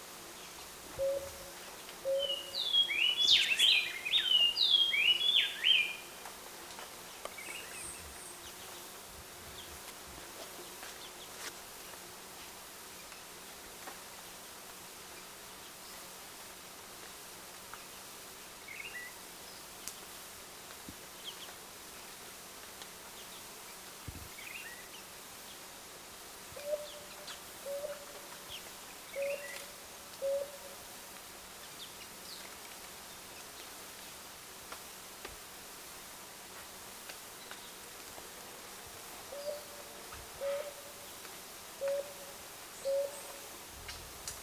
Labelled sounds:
Blue Ground Dove (Claravis pretiosa)
- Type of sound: song